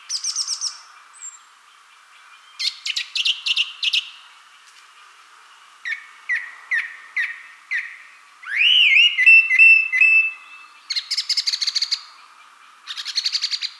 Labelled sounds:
Song Thrush (Turdus philomelos)
- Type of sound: song